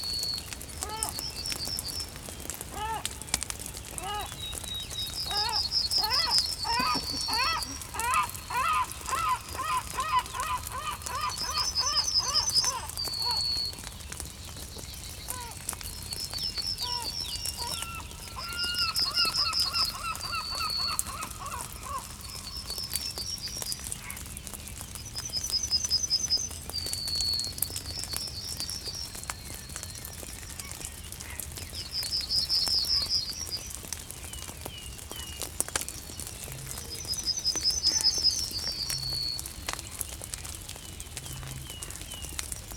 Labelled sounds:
Vega Gull (Larus vegae)
- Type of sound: flight call, nocturnal flight call, song
- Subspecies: mongolicus
- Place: Kabansky District, Buryatiya Republits, Russian Federation
- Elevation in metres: 460
- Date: 2019-06-22 04:00